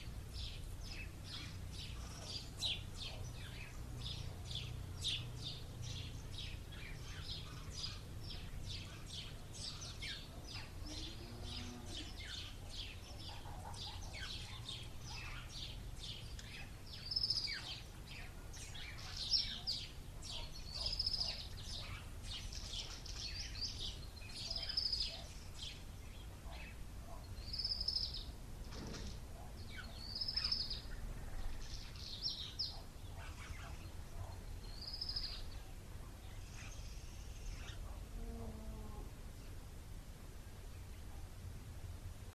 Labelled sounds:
Black Redstart (Phoenicurus ochruros)
- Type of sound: song